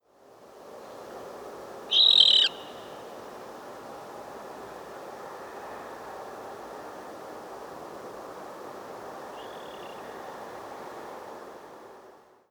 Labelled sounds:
Water Rail (Rallus aquaticus)
- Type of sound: nocturnal flight call
- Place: Tarnos, Landes, Nouvelle-Aquitaine, France
- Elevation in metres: 40
- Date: 2021-03-04 22:51
- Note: ID reference : XC251918 filters used : amplify, high pass, fade in & out